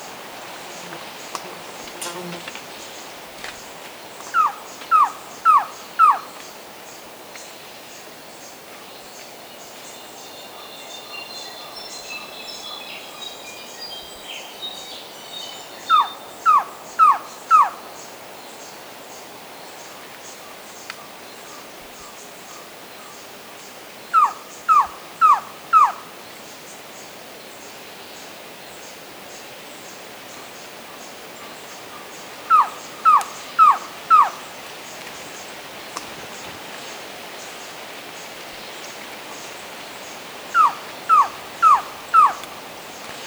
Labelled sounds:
Mountain Trogon (Trogon mexicanus)
- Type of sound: song